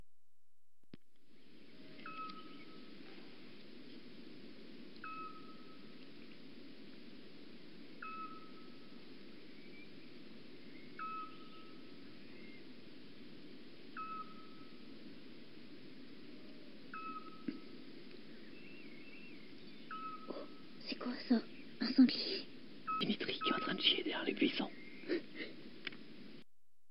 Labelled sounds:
Eurasian Scops Owl (Otus scops)
- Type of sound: song
- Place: Trécon, Marne, Grand Est, France
- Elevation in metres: 100
- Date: 2017-06-01 22:00